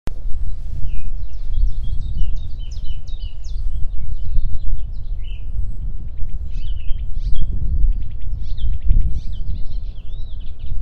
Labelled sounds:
Icterine Warbler (Hippolais icterina)
- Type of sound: song
- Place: Rozenburg, Rotterdam, Zuid-Holland, Netherlands
- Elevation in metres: 10
- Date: 2021-05-26 10:23